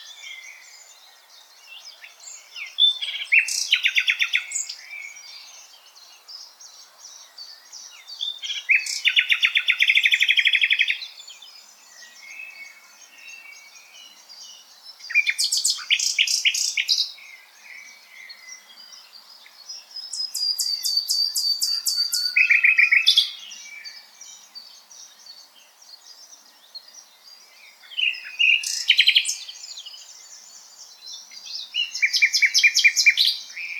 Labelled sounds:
Common Nightingale (Luscinia megarhynchos)
- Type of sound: song